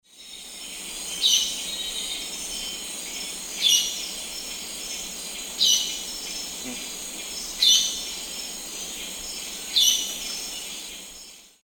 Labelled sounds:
Plain-brown Woodcreeper (Dendrocincla fuliginosa)
- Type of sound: call
- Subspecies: ridgwayi
- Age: juvenile
- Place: Esmeraldas: Corriente Grande, Río Guaduero, Ecuador
- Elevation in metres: 350
- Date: 2001-04-30